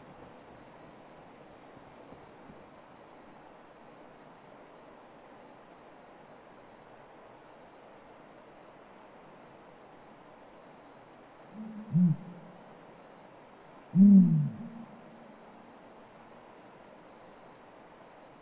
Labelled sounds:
Blakiston's Fish Owl (Bubo blakistoni)
- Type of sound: duet